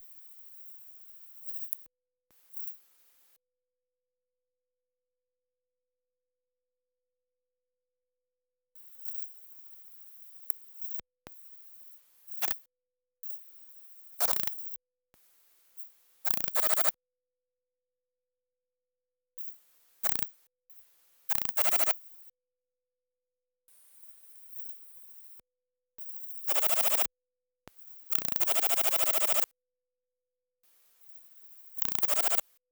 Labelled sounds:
Gennargentu Platycleis (Sardoplatycleis galvagnii)
- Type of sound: calling song
- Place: Sardinia, Nuoro, Desulo, Bruncu Spina, 1999-07-30, Italy
- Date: 1999-08-11